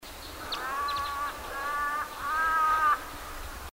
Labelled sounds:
Large-billed Crow (Corvus macrorhynchos)
- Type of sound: call
- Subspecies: tibetosinensis
- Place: Forest above Jakar Dzong, Bumthang, Bhutan
- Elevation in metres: 2700
- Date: 2012-11-15 14:30